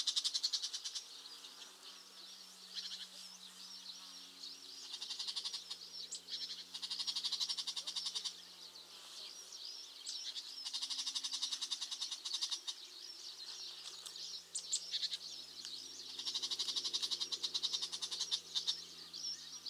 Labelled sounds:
Woodchat Shrike (Lanius senator)